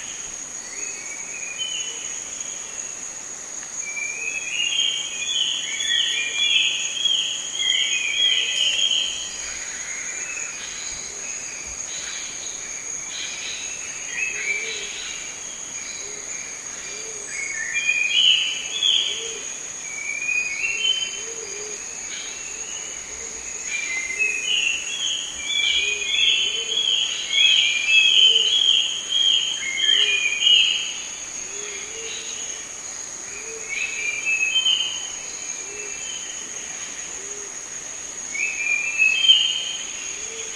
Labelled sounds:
Sulawesi Babbler (Pellorneum celebense)
- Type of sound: song